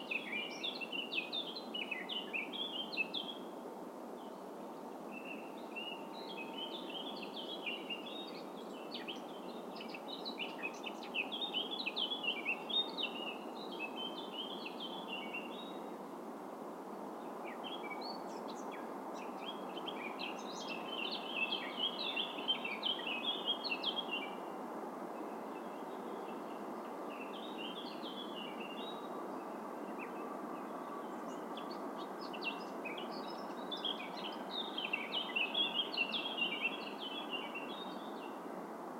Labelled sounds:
Eurasian Blackcap (Sylvia atricapilla)
- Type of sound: song